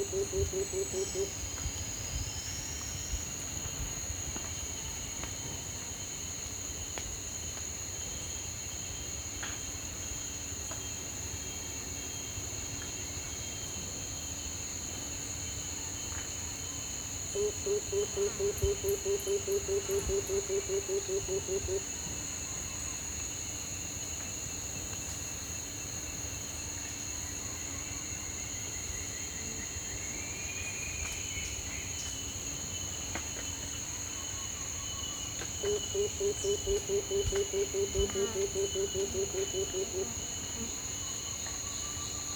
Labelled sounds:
White-mantled Barbet (Capito hypoleucus)
- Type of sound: song